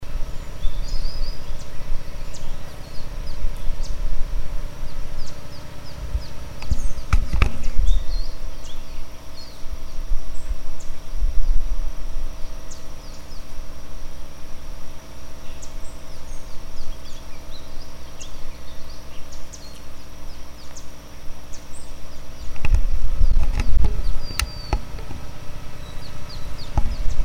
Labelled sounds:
Scrub Euphonia (Euphonia affinis)
- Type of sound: call
- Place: The Lodge at Pico Bonito, Honduras
- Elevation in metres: 360
- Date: 2014-10-15 09:30